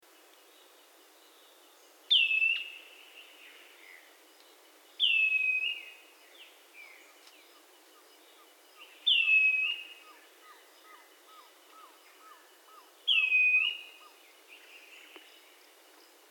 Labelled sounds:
Greenish Schiffornis (Schiffornis virescens)
- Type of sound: song
- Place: Estação Ecológica de Santa Lúcia, Santa Teresa, Espírito Santo, Brazil
- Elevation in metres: 700
- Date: 2016-08-19 09:00
- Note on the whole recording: Humid forest. Song after playback. The individual was extremely irritated after playback